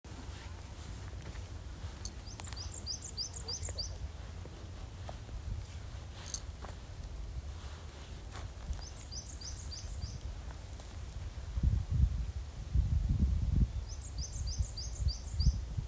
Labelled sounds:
Japanese Tit (Parus minor)
- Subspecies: commixtus
- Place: Hong Kong, Sha Tin District, New Territories, China
- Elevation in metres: 100
- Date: 2022-02-09 15:30
- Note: At Woodland